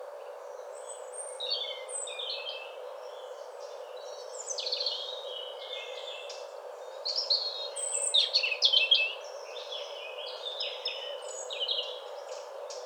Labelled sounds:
European Robin (Erithacus rubecula)
- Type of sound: song
- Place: Caderousse, Vaucluse, Provence-Alpes-Côte d'Azur, France
- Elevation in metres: 30
- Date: 2020-04-06 11:30